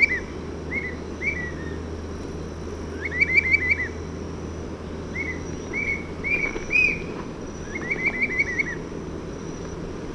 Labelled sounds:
Bright-rumped Attila (Attila spadiceus)
- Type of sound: call